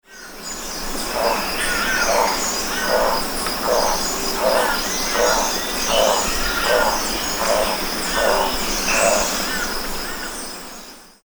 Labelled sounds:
Spot-billed Toucanet (Selenidera maculirostris)
- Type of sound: canto
- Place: RPPN Serra Bonita, Brazil
- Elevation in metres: 865
- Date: 2019-09-02 09:25